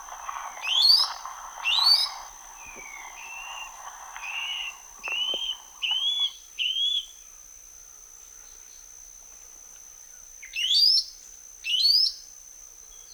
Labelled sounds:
Zimmer's Flatbill (Tolmomyias assimilis)
- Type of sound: alarm call, call, song
- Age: adult
- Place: Pachicutza (near Pincho), Yantzaza, Zamora Chinchipe, Ecuador
- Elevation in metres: 1000
- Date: 2023-08-20 06:30
- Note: Recordings of an adult bird from stunted forest along a gold mining track (location coordinates are precise, elevation around 1000 m). I've recorded this song before at Yankuam, in a similar nutrient-poor soil forest, back in 2010, and finally, I was able to reconnect with this 'mystery' taxon and got recordings of song, excitement calls, and trill call. For sure visually much like a Zimmer's (Yellow-margined) Flatbill type, but song and calls very different from Ecuador's lowland race obscuriceps. Vocalizations approach subspecies clarus from C Peru better. No doubt this is a new taxon to Ecuador, and perhaps with further work on Tolmomyias assimilis-complex, even split worthy